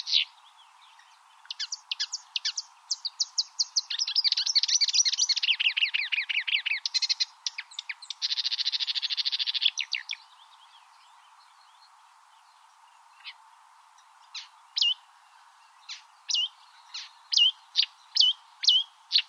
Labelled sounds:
Marsh Warbler (Acrocephalus palustris)
- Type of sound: song